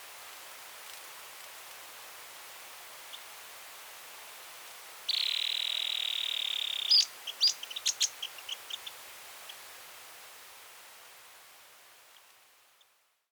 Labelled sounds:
Tufted Tit-Tyrant (Anairetes parulus)